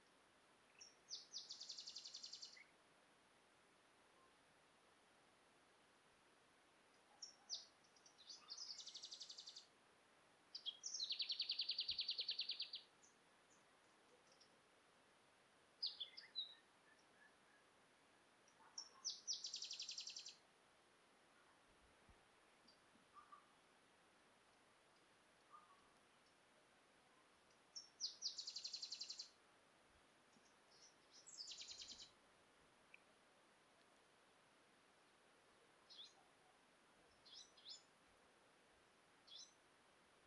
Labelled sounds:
Variable Sunbird (Cinnyris venustus)
- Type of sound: song
- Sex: male
- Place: Malu, Naivasha, Nakuru County, Kenya
- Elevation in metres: 2100
- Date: 2015-11-22 07:00